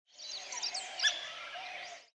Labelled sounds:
Streak-throated Woodpecker (Picus xanthopygaeus)